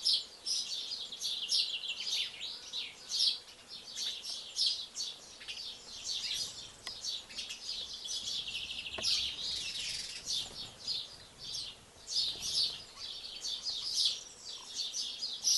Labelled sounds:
House Sparrow (Passer domesticus)